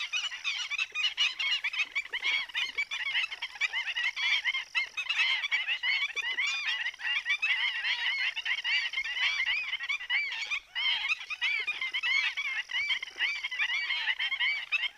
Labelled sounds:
Black-winged Stilt (Himantopus himantopus)